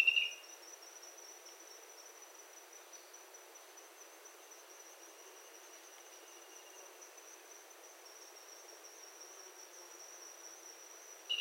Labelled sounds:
Rufous-capped Antthrush (Formicarius colma)
- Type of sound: song